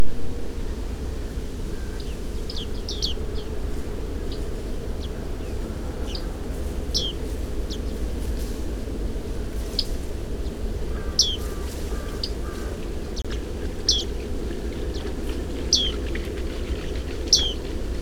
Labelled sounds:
Bearded Reedling (Panurus biarmicus)
- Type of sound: call
- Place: Suffolk Coastal District (near Saxmundham), Suffolk, England, United Kingdom
- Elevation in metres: 0
- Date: 2012-09-12 07:31